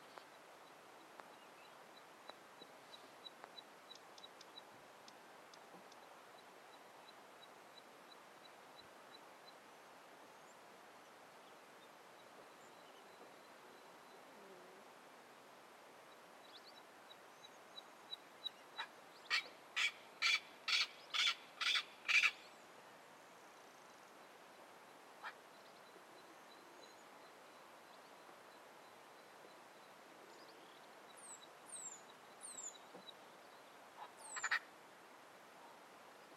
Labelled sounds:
Southern Black Korhaan (Afrotis afra)
- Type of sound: call